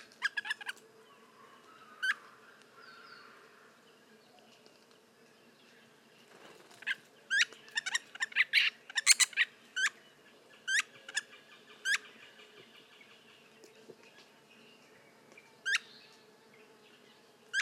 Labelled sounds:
Nutting's Flycatcher (Myiarchus nuttingi)
- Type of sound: call